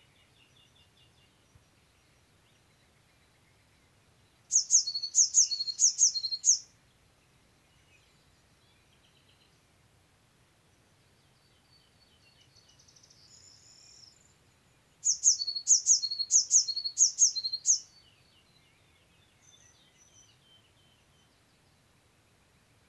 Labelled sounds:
Eurasian Blue Tit (Cyanistes caeruleus)
- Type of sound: call